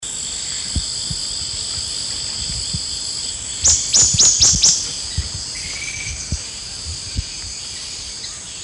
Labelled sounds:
Plain Xenops (Xenops minutus)
- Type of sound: call
- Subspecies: obsoletus
- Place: Orellana: 'Maxus' road km 37 (27 km SSE Pompeya), Ecuador
- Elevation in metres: 250
- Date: 1994-11-08 15:55